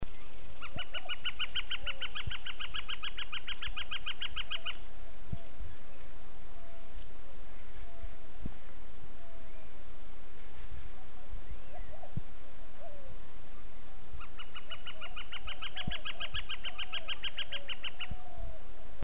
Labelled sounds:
Gilded Flicker (Colaptes chrysoides)
- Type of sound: song
- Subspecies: chrysoides
- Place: Sierra Los Pinos above San Antonio de la Sierra, Baja Sur, Mexico
- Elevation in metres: 1100
- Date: 2007-03-20 06:30
- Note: below GPS 23° 36.890’ 109° 54.992’